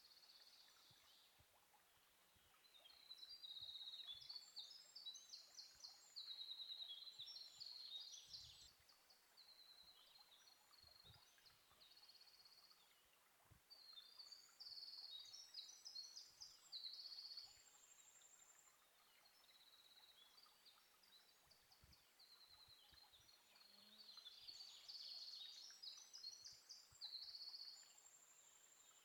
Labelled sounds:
Winter Wren (Troglodytes hiemalis)
- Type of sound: song